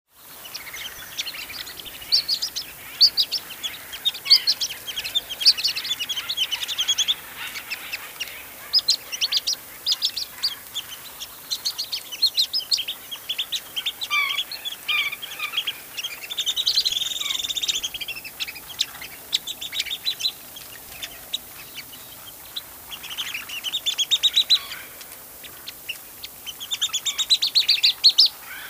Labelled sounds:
Pygmy Nuthatch (Sitta pygmaea)
- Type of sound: call
- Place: Big Laguna Lake, Cleveland National Forest (near Mount Laguna), San Diego County, California, United States
- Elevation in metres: 1600
- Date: 2018-11-07 06:23